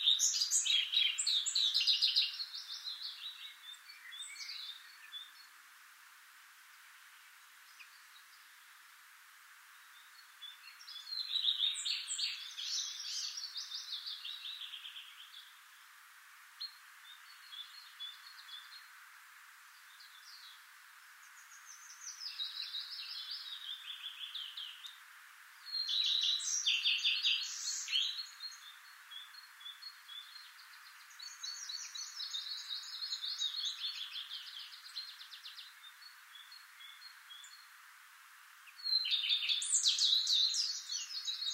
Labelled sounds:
Common Redstart (Phoenicurus phoenicurus)
- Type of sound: song